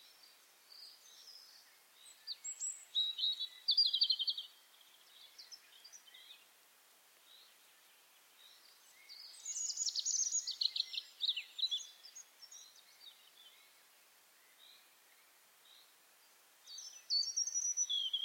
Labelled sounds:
European Robin (Erithacus rubecula)
- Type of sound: song